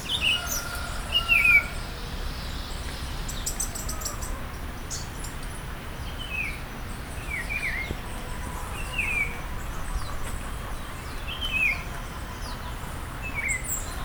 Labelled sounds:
Buff-throated Saltator (Saltator maximus)
- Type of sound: song